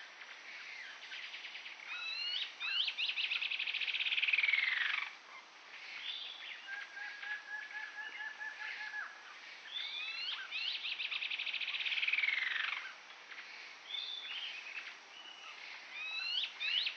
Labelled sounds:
Bluish-slate Antshrike (Thamnomanes schistogynus)